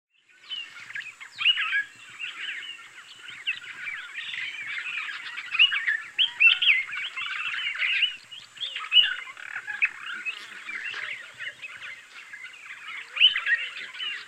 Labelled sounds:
Pale-winged Starling (Onychognathus nabouroup)